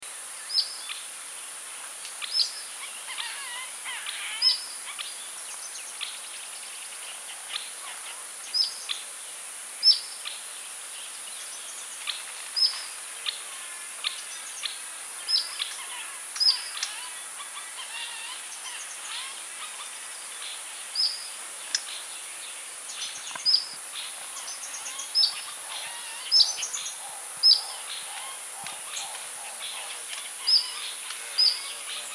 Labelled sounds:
Cinnamon-chested Bee-eater (Merops oreobates)
- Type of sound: call
- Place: Arusha National Park, road above Fig Tree, Arusha Region, Tanzania
- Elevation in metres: 2100
- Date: 2017-11-10 07:36